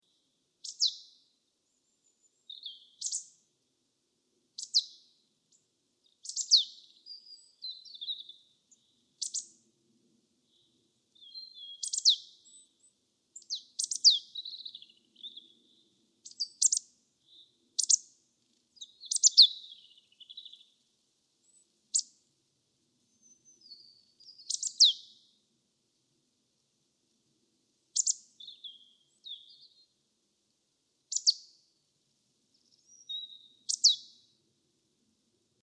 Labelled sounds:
Marsh Tit (Poecile palustris)
- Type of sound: call
- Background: (Achtergrond: Roodborst)
- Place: Hoge Venen, Liége, Belgium
- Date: 2008-04-12 15:40